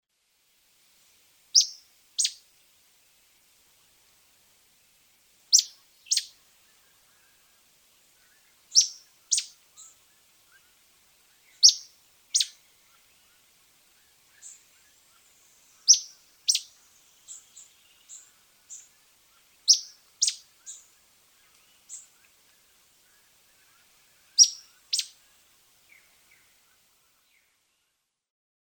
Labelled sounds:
Lesser Woodcreeper (Xiphorhynchus fuscus)
- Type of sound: call
- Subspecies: fuscus
- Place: Argentina Yacutinga Lodge, Andresito, Misiones, Argentina